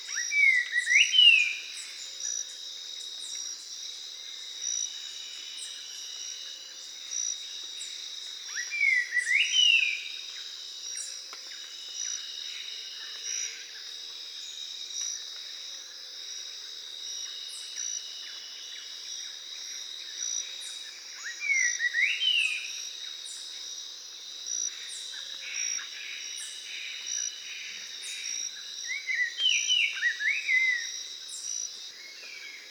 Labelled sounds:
Slate-colored Grosbeak (Saltator grossus)
- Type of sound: song